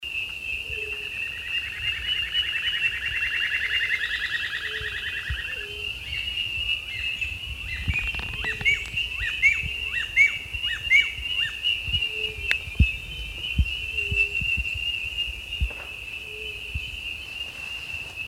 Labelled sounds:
Strong-billed Woodcreeper (Xiphocolaptes promeropirhynchus)
- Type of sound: song
- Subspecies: sanctaemartae
- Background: Dendrocolaptes picumnus (song), Geotrygon linearis (song)
- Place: Magdalena: San Lorenzo ridge, Sierra Nevada de Santa Marta, Colombia
- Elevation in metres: 2325
- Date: 2007-02-22 06:04
- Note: Humid forest. Krabbe (2008) cut 4. Tape reference: A 169